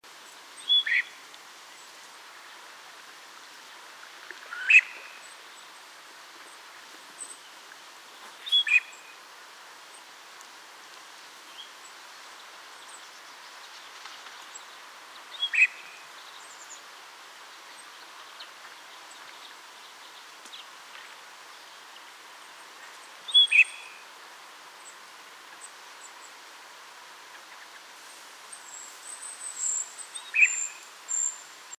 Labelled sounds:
Gadwall (Mareca strepera)
- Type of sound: song
- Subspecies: strepera
- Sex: male
- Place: Gdańsk, Gdańsk, Pomeranian Voivodeship, Poland
- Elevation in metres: 0
- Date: 2014-10-04 16:00
- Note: Landing bird and swimming after to the flock about 40 birds